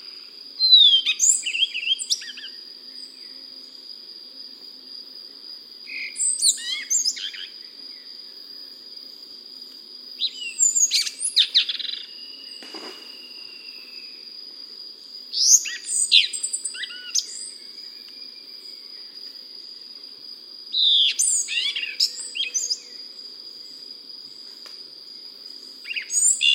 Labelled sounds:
Rufous-brown Solitaire (Cichlopsis leucogenys)
- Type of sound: song